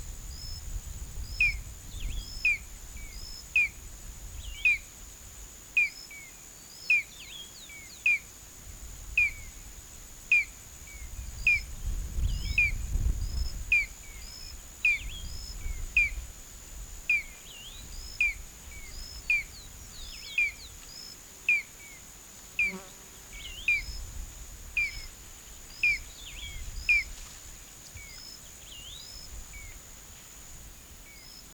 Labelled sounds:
Collared Crescentchest (Melanopareia torquata)
- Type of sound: song